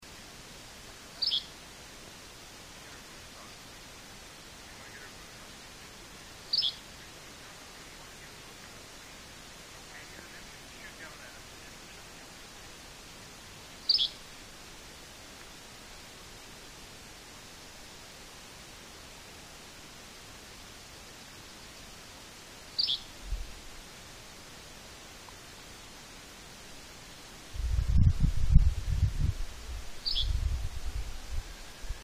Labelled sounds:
Yellow-bellied Flycatcher (Empidonax flaviventris)
- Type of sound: song
- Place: Cold Lake, Alberta, Canada
- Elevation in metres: 550
- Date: 2014-06-07 09:30